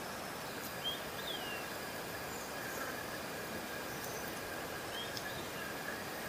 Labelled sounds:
Olive-sided Flycatcher (Contopus cooperi)
- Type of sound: song
- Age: adult
- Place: Trilha do tamanduá - Parque Estadual Altamiro de Moura Pacheco, Goianápolis - Goiás, Brazil
- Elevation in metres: 800
- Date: 2023-12-17 9:58
- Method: in the hand